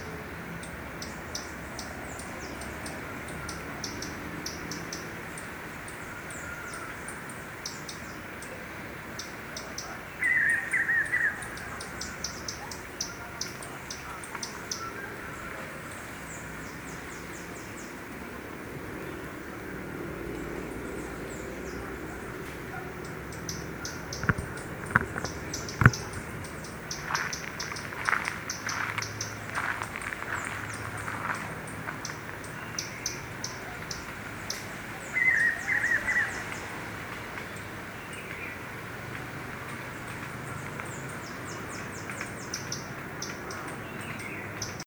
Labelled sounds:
Caatinga Puffbird (Nystalus maculatus)
- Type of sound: call